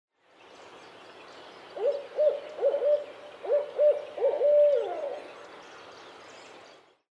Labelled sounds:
Barred Owl (Strix varia)
- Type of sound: call
- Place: Orlando Wetlands, Christmas, Orange County, Florida, United States
- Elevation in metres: 0
- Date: 2014-03-15 07:30